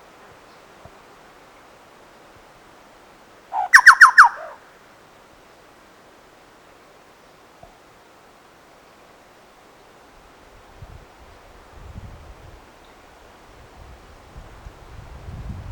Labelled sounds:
Chucao Tapaculo (Scelorchilus rubecula)
- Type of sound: song